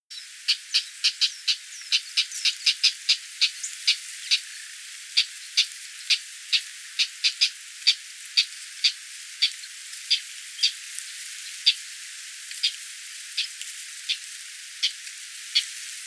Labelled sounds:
Kilombero Weaver (Ploceus burnieri)
- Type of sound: call
- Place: Kilombero river (sailing on the river), near Ifakara bridge, Ulanga, Morogoro Region, Tanzania
- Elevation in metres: 245
- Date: 2019-06-29 13:00